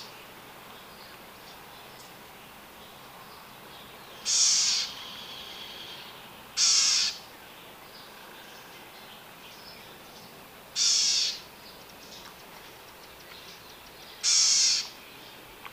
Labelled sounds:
Black-tailed Gnatcatcher (Polioptila melanura)
- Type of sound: call